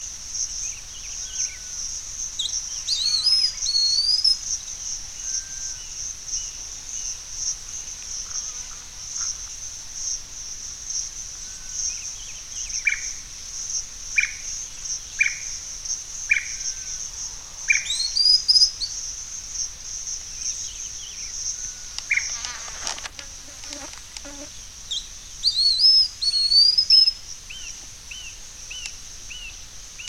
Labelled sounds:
White-naped Xenopsaris (Xenopsaris albinucha)
- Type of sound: song
- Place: Lagoa Grande area, Pernambuco, Brazil
- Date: 2004-01-27 17:30
- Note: ID certainty 100%. (Archiv. tape 303 side A track 15 seq. C)